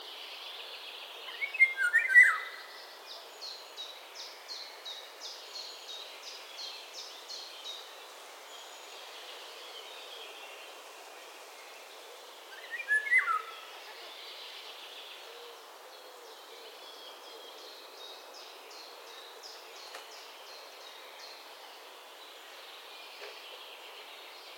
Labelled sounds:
Eurasian Golden Oriole (Oriolus oriolus)
- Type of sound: song
- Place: Chablais de Cudrefin, VD, Switzerland
- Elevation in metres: 420
- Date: 2018-04-26 10:30
- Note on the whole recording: same ind. as XC412483